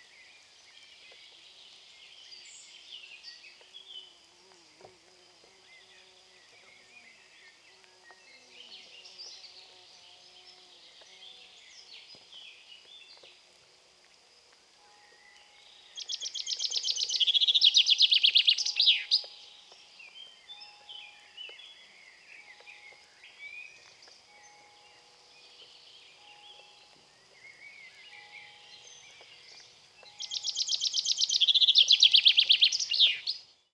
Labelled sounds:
Common Chaffinch (Fringilla coelebs)
- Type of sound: song